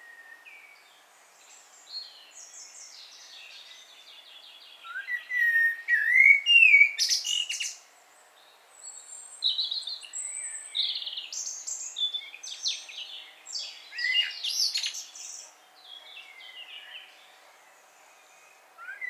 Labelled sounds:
Common Blackbird (Turdus merula)
- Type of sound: song